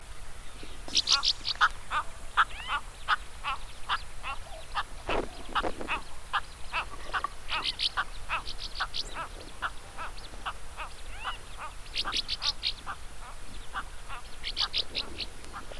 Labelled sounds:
Northern Rough-winged Swallow (Stelgidopteryx serripennis)
- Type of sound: call
- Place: Teotitlan, Oaxaca, Mexico
- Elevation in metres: 1500
- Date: 2001-03-21 10:00
- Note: ID certainty 100%. (Archiv. tape 126 side A track 6 seq. A)